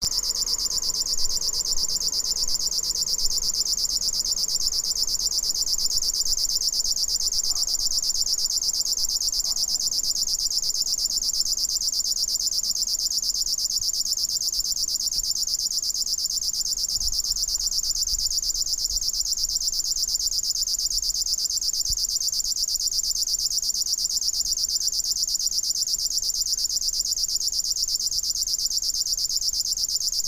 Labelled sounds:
River Warbler (Locustella fluviatilis)
- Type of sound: song
- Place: Gmina Żytno (near Żytno), radomszczański, województwo łódzkie, Poland
- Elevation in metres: 220
- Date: 2019-06-15 22:30